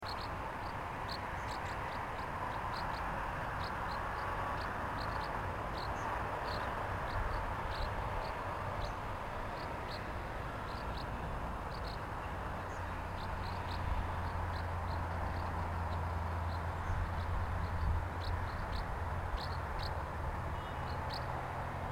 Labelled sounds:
Common House Martin (Delichon urbicum)
- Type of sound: flight call
- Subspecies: meridionale
- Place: Sardinia (near Golfo Aranci), Provincia di Olbia-Tempio, Sardegna, Italy
- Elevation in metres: 10
- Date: 2019-08-16 08:30